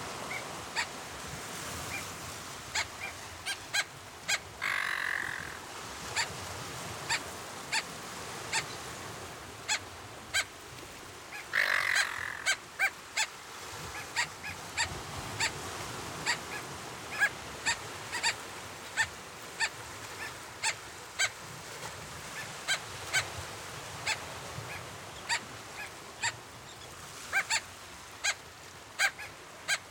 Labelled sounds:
Bridled Tern (Onychoprion anaethetus)
- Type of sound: call